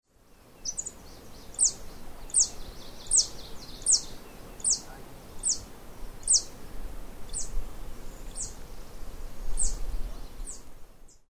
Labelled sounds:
Gansu Leaf Warbler (Phylloscopus kansuensis)
- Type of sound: call
- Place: Dongxia forest reserve, NE of Xining, Qinghai, China
- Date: 2010-06-17 09:00